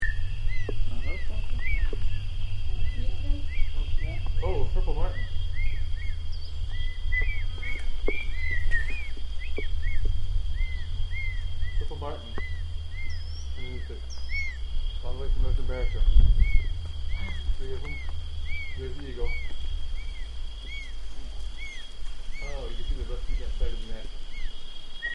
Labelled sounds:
Ornate Hawk-Eagle (Spizaetus ornatus)
- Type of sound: call
- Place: Cristalino Jungle Lodge, MT, Brazil
- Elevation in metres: 260
- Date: 2011-09-17 09:42
- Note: Bird circling overhead, from the top of the Serra trail. Voice is Rich Hoyer. Habitat is terra firme forest